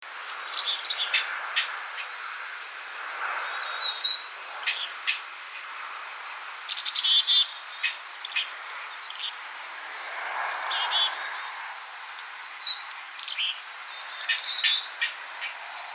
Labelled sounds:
Black-capped Chickadee (Poecile atricapillus)
- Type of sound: call
- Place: Smith Bybee Wetlands, North Portland, Multnomah County, Oregon, United States
- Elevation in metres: 0
- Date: 2019-08-30 09:15